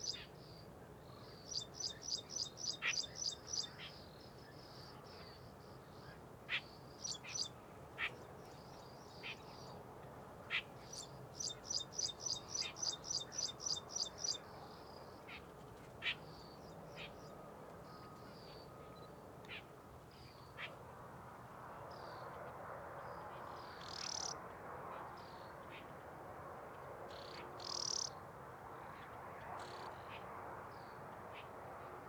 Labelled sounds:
Delicate Prinia (Prinia lepida)